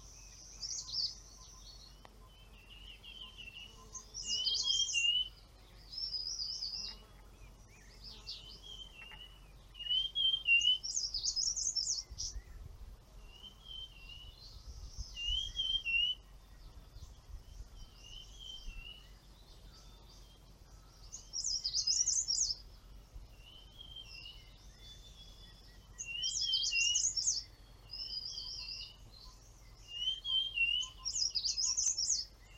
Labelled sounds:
Rusty-fronted Barwing (Actinodura egertoni)
- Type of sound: call